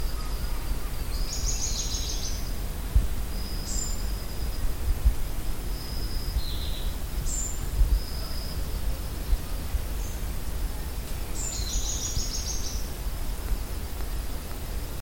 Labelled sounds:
Streaked Xenops (Xenops rutilans)
- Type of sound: song
- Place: Poços de Caldas, Minas Gerais, Brazil
- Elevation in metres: 1100
- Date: 2014-01-21 06:30